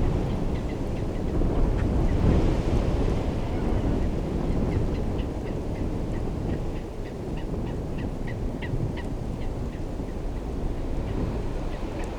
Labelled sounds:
Gyrfalcon (Falco rusticolus)
- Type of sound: song